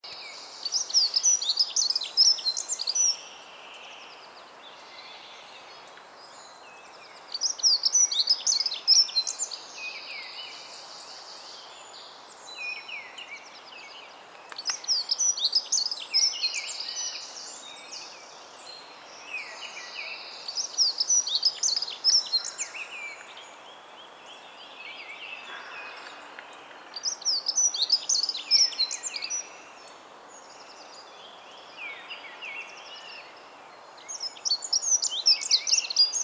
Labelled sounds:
Dunnock (Prunella modularis)
- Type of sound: song
- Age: adult
- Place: Bürgerbusch, forest north of Highway, Germany
- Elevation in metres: 100
- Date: 2021-03-22 10:02